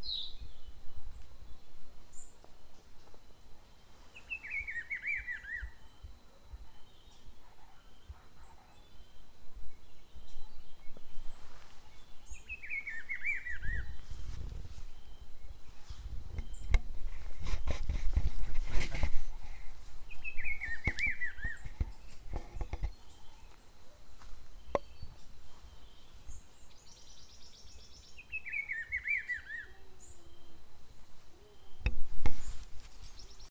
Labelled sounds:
Black-billed Peppershrike (Cyclarhis nigrirostris)
- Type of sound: song